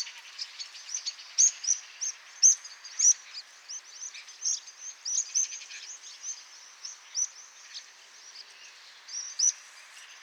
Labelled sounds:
Water Pipit (Anthus spinoletta)
- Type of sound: flight call